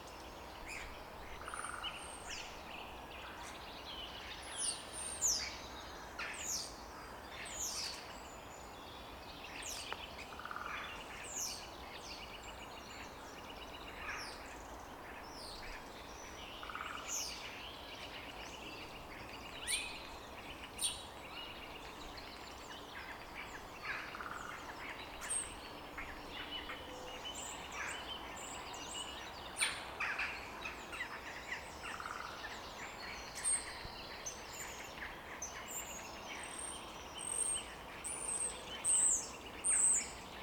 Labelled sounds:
Common Starling (Sturnus vulgaris)
- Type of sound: call, song
- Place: Arrondissement de Quimper (near Saint-Yvi), Finistère, Bretagne, France
- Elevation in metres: 110
- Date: 2022-03-17 08:07